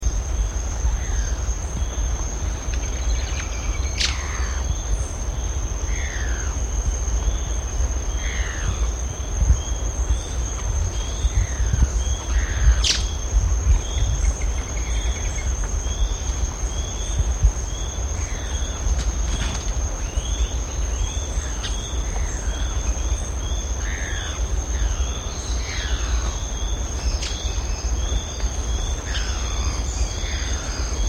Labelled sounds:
Bicolored Antbird (Gymnopithys bicolor)
- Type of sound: song
- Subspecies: aequatorialis
- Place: Esmeraldas: Mache-Chindul Hills: Estación Biológica Jatun Sacha Bilsa, Ecuador
- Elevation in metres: 550
- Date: 1999-10-20 09:00